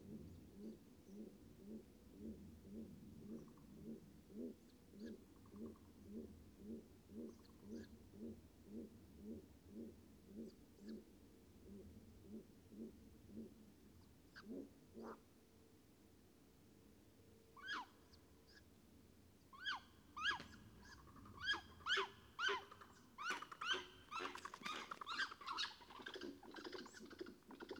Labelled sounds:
Great Grey Owl (Strix nebulosa)
- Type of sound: Contact/begging call between a pair on nest